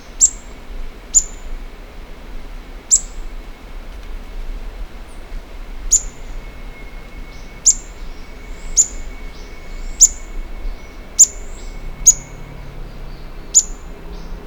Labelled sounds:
Plain Xenops (Xenops minutus)
- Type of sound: call